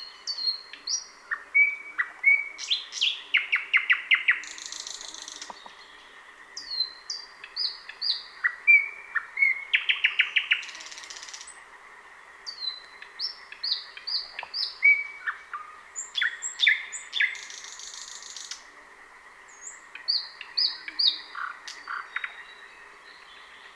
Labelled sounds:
Thrush Nightingale (Luscinia luscinia)
- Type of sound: song